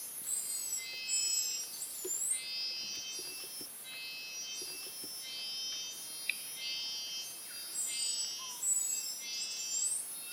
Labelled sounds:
Masked Tanager (Stilpnia nigrocincta)
- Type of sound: song
- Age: adult
- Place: Santa Carmem, Mato Grosso, Rio Azul, Brazil
- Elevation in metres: 320
- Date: 2022-09-23 16:23
- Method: in the hand